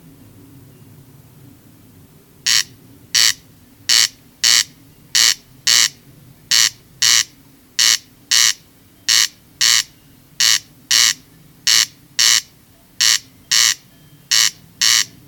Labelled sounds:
Corn Crake (Crex crex)
- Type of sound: song